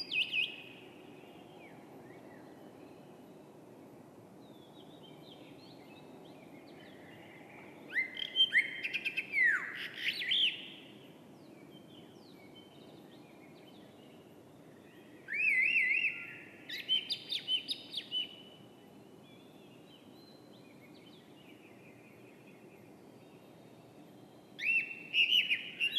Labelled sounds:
Chinese Blackbird (Turdus mandarinus)